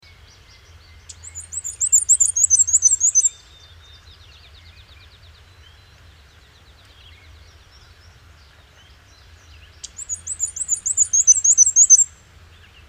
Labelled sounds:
Black-and-white Warbler (Mniotilta varia)
- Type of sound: song
- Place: Fayette Co., West Virginia, United States
- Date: 2010-07-06 11:00